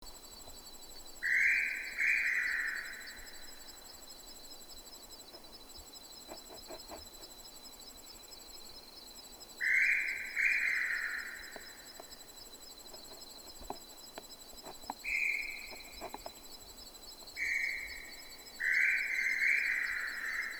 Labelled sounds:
Tataupa Tinamou (Crypturellus tataupa)
- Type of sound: call, song
- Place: Monte Alegre, Telêmaco Borba, Paraná, Brazil
- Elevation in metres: 850
- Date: 2013-07-12 06:30